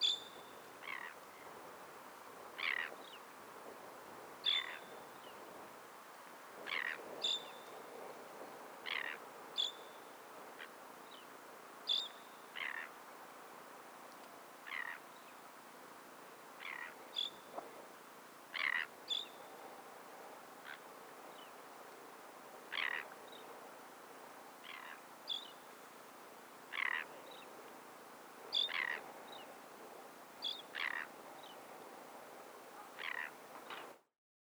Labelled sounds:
Greater Crested Tern (Thalasseus bergii)
- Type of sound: call